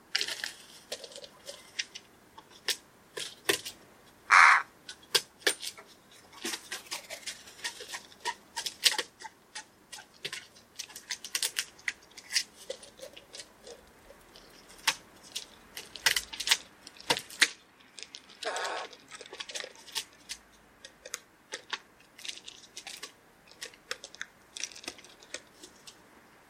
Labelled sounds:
Hooded Crow (Corvus cornix)
- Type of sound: call
- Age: adult, juvenile
- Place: Berlin-Kreuzberg, Germany
- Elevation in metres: 40
- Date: 2022-08-08 08:27
- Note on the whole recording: Juvenile and adult Hooded crows (Corvus cornix) communicate while foraging. Urban enviroment with maple, poplar, basswood and plane trees, and also some bushes and lawns. Feeding place covered with gravel. 21°C, light wind ne, clear sky with a few clouds. WS853. Gain: 4 dB; NR: -9 dB; LPF: No; HPF: No. Bird ID verified by automatic wildlife camera